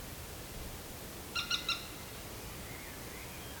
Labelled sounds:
Common Moorhen (Gallinula chloropus)
- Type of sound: nocturnal flight call
- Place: Leno, Provincia di Brescia, Lombardia, Italy
- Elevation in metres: 70
- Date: 2022-04-16 04:30